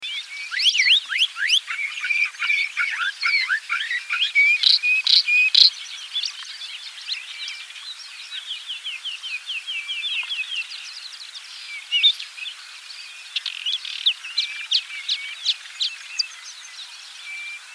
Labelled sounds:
Capped Wheatear (Oenanthe pileata)
- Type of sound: call
- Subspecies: livingstonii
- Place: Lark Plains, nr Engikiret, Monduli, Arusha Region, Tanzania
- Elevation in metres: 1400
- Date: 2017-11-06 06:56
- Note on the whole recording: In flight then perched on bush